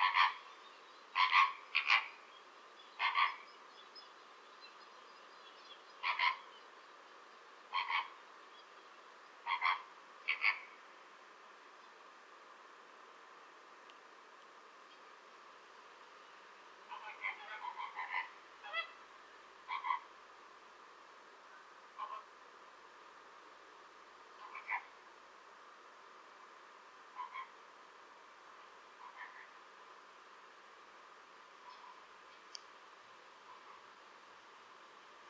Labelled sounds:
Greater Flamingo (Phoenicopterus roseus)
- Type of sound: nocturnal flight call